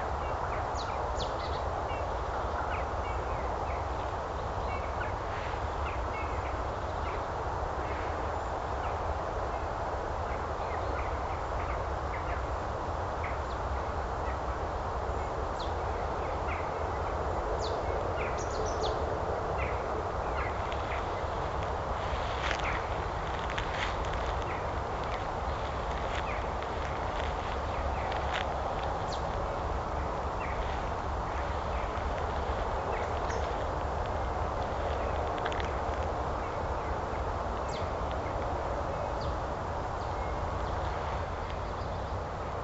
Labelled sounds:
Marsh Tit (Poecile palustris)
- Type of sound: call